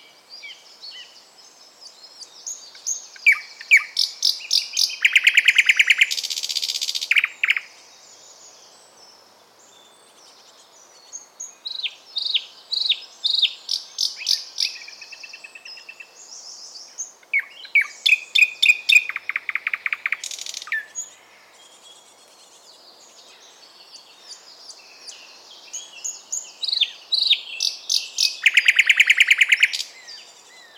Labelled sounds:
Thrush Nightingale (Luscinia luscinia)
- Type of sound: song